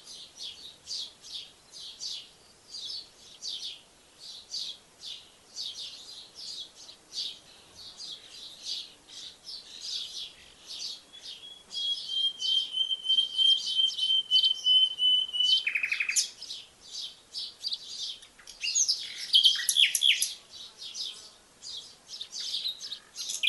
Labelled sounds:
House Sparrow (Passer domesticus)